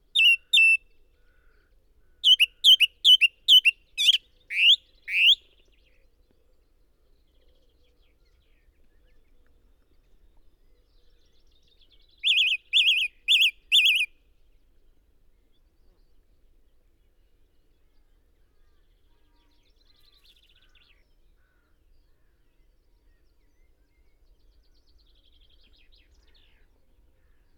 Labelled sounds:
Song Thrush (Turdus philomelos)
- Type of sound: song